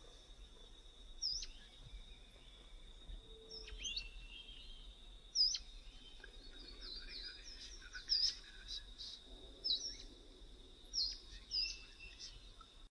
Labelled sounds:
Grey-bellied Spinetail (Synallaxis cinerascens)